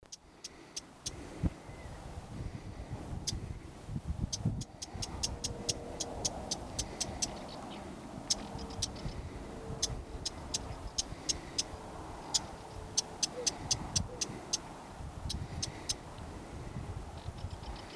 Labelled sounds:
Cyprus Warbler (Curruca melanothorax)
- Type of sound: call
- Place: Peyia, Paphos, Cyprus
- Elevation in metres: 110
- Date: 2015-12-16 11:30
- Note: Male, calling in response to playback of its own call